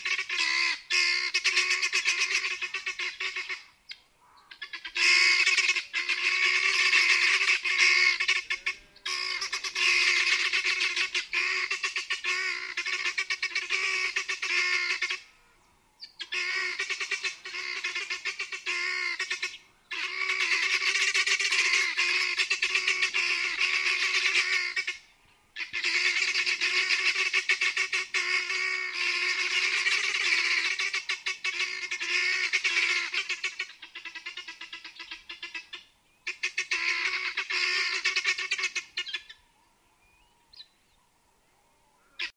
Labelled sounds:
Helmeted Guineafowl (Numida meleagris)
- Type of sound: alarm call